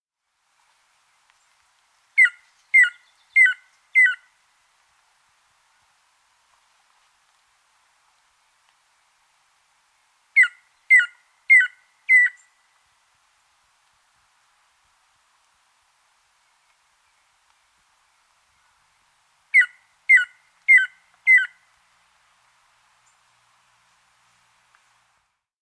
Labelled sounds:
Cajamarca Antpitta (Grallaria cajamarcae)
- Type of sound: song
- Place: Celendin, Cajamarca, Peru
- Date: 2008-01-08 16:30
- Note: ID certainty 100%. (Archiv. tape 527 side A track 198 seq. A)